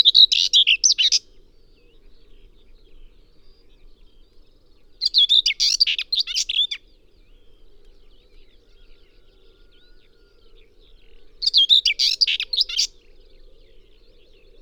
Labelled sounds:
Common Whitethroat (Curruca communis)
- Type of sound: song